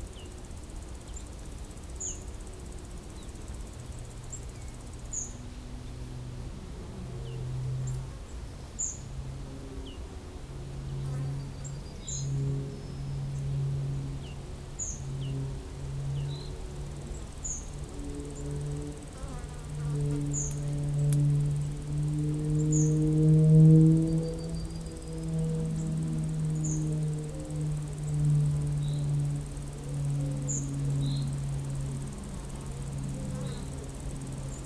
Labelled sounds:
Spotted Flycatcher (Muscicapa striata)
- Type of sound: begging call